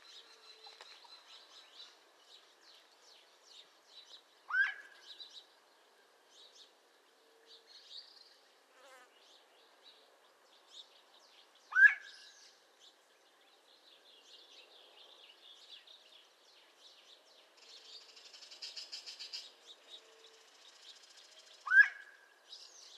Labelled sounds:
Elegant Quail (Callipepla douglasii)
- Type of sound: song